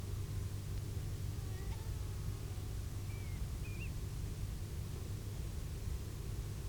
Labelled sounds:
Common Ringed Plover (Charadrius hiaticula)
- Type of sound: nocturnal flight call
- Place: Tjele, Viborg Municipality, Central Denmark Region, Denmark
- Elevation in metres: 10
- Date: 2022-08-17 22:00